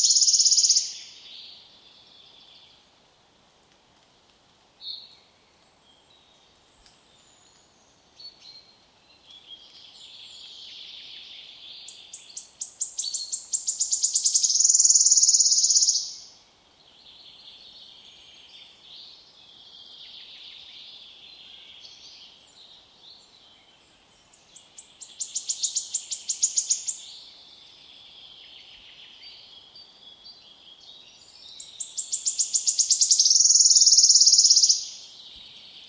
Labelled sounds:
Wood Warbler (Phylloscopus sibilatrix)
- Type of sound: song